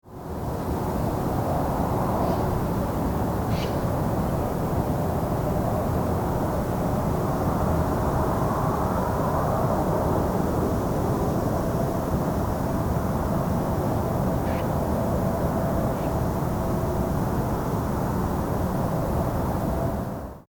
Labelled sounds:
Common Snipe (Gallinago gallinago)
- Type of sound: flight call, nocturnal flight call
- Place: Pihlajamäki, Helsinki, Uusimaa, Finland
- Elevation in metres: 40
- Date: 2019-08-29 02:54